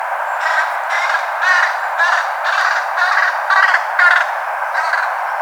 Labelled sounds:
Carrion Crow (Corvus corone)
- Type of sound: call
- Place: Rechka Mishiha village at Baikal Ringing Station, Tankhoy, Irkutsk, Russian Federation
- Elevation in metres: 461
- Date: 2018-05-27 10:37